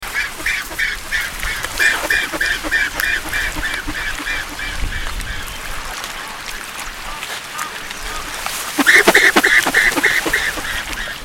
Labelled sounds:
Marabou Stork (Leptoptilos crumenifer)
- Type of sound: wing flaps
- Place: Lake Ziway, fish market, Ethiopia
- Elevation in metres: 1600
- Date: 2019-10-27 09:30
- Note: Recorded with my ZOOM H5 Handy Recorder. High Pass Filter applied with Audacity Lake Ziway jetty - I sneak up on 3 Marabou Storks. Beginning of recording and we hear the first stork take off. Then in the end the second stork. And when I am really close we hear the third Marabou Stork taking off together with one African Sacred Ibis